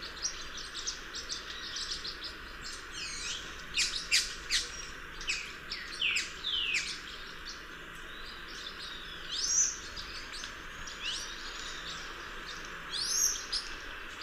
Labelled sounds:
Streaked Saltator (Saltator striatipectus)
- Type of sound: song